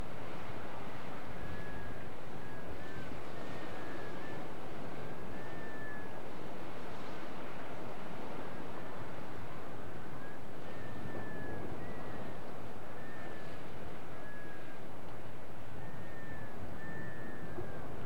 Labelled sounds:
Black Scoter (Melanitta americana)
- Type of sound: song
- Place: East Point, tip, Kings County, Prince Edward Island, Canada
- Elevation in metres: 0
- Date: 2020-03-29 07:24
- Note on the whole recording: From shore in spring, surf and wind in background